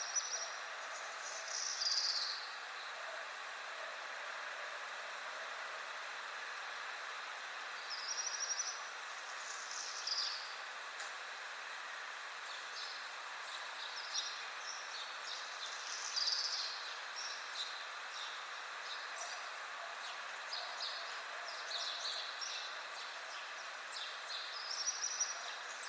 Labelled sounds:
Black Redstart (Phoenicurus ochruros)
- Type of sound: song